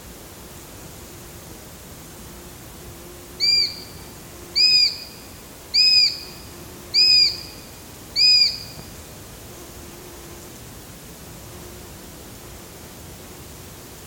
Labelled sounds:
Eurasian Sparrowhawk (Accipiter nisus)